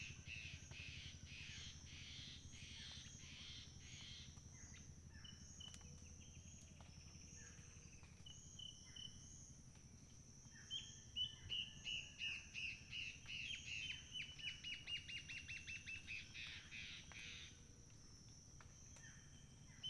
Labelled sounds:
Yellow-browed Antbird (Hypocnemis hypoxantha)
- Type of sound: chur calls and song (duets)